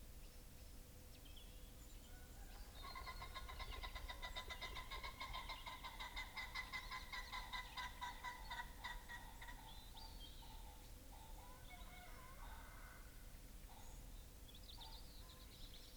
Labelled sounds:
Common Pheasant (Phasianus colchicus)
- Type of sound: call, flight call
- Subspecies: colchicus
- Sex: male
- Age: adult
- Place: Ryedale District, (near Helperthorpe), North Yorkshire, England, United Kingdom
- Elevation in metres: 80
- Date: 2021-01-31 07:29
- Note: Pheasant call ... dpa 4060s to twigs to Zoom H5 ... not edited ... background noise